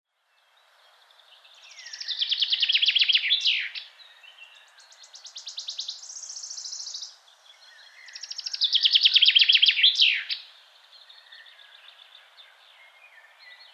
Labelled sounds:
Common Chaffinch (Fringilla coelebs)
- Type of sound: song
- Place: Tartu, Tartumaa, Estonia
- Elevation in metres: 70
- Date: 2016-05-23 11:41
- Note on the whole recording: Recorded from webcam Buzzard (Hiireviu), Tartu, Tartumaa, Estonia